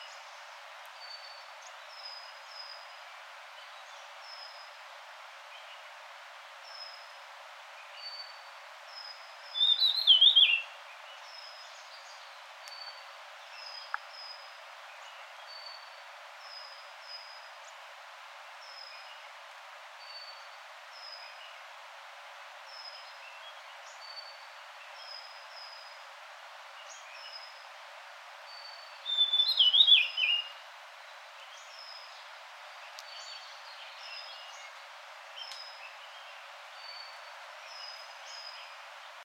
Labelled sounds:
Dusky Fulvetta (Schoeniparus brunneus)
- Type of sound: song